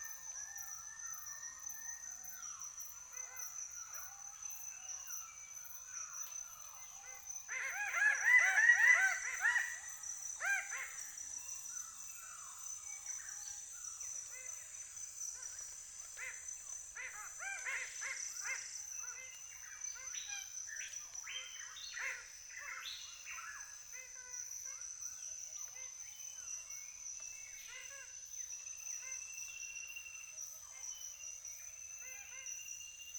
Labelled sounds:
Red Bird-of-paradise (Paradisaea rubra)
- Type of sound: song